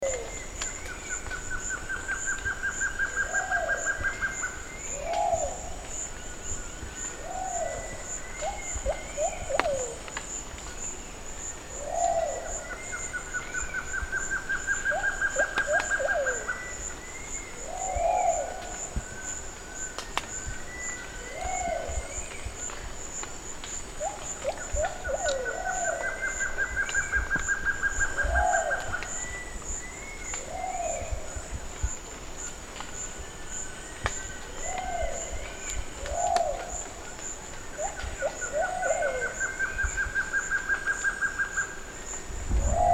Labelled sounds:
Blue-crowned Trogon (Trogon curucui)
- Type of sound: song
- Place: Trairão, Para, Brazil
- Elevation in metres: 110
- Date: 2013-09-26 10:30